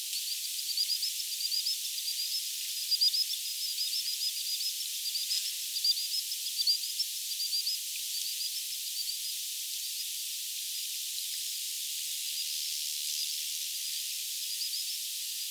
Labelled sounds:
Common Sandpiper (Actitis hypoleucos)
- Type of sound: song
- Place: Baikal Ringing Station, Tankhoy, Irkutsk, Russian Federation
- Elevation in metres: 440
- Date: 2018-05-23 17:13